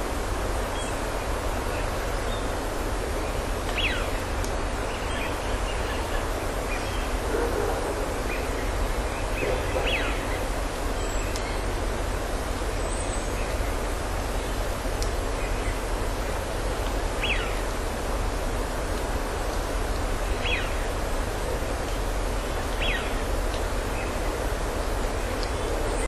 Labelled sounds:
Eurasian Wigeon (Mareca penelope)
- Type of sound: call